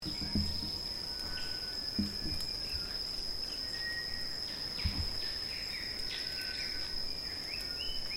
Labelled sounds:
Brown Illadopsis (Illadopsis fulvescens)
- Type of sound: song
- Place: Mbam et Djerem National Park, WCS research station for Chimpanzee studies, main camp, Cameroon
- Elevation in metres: 750
- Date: 2019-03-04 08:30
- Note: I heard at least four males in the trail, this is one male that I recorded on forest interior´near the ground. Recording distance for me was 10 meters